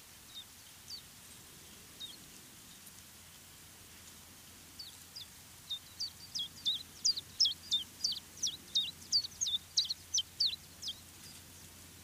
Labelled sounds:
Common Chiffchaff (Phylloscopus collybita)